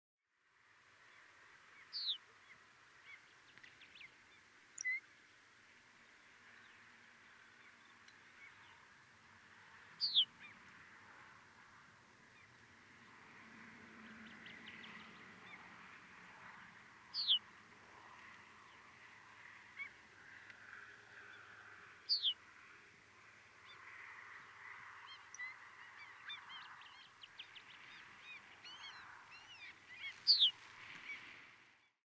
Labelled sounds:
Lapland Longspur (Calcarius lapponicus)
- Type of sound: call
- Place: Nome, Nome, Alaska, United States
- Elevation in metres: 10
- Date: 2016-05-30 21:30